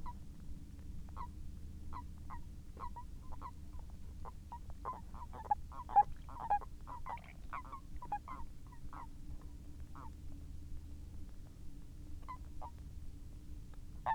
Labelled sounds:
Common Toad (Bufo bufo)
- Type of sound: advertisement call